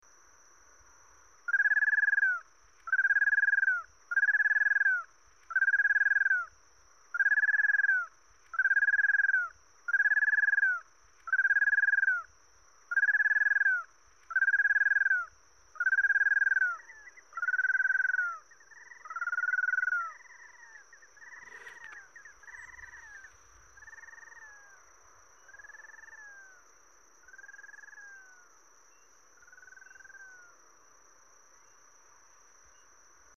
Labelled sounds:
Ash-throated Crake (Mustelirallus albicollis)
- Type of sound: song
- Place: Ilha de Guaratiba, Rio de Janeiro, RJ, Brazil
- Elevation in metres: 10
- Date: 2020-01-25 07:31